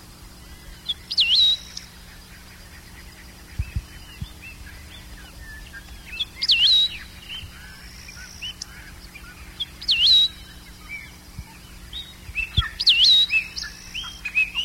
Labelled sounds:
Wedge-tailed Grass Finch (Emberizoides herbicola)
- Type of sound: song